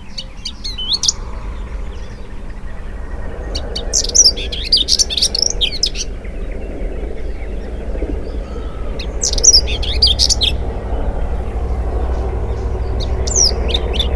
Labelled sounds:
Common Whitethroat (Curruca communis)
- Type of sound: song